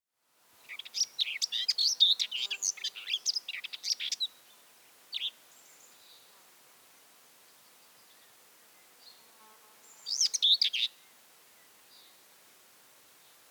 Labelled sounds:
Common Whitethroat (Curruca communis)
- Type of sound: song
- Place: Darkesh, Maneh Va Samalqan, North Khorasan Province, Iran
- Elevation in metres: 1700
- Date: 2022-04-30 15:45